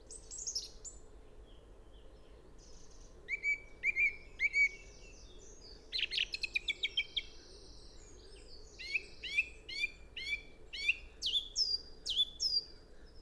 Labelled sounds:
Song Thrush (Turdus philomelos)
- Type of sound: song